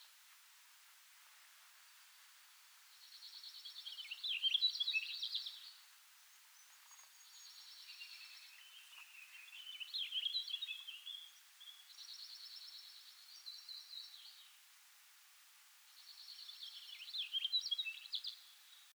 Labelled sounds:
Cassin's Finch (Haemorhous cassinii)